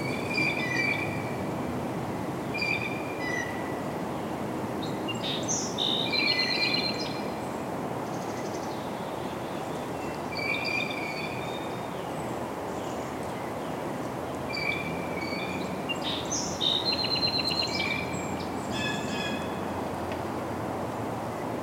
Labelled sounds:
Blue Jay (Cyanocitta cristata)
- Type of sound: song